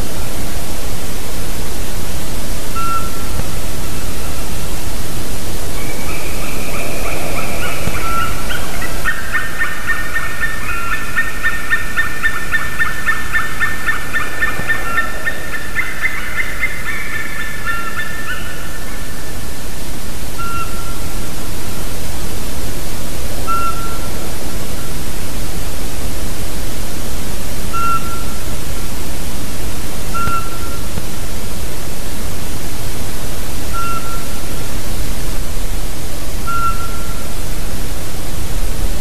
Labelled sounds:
Eurasian Pygmy Owl (Glaucidium passerinum)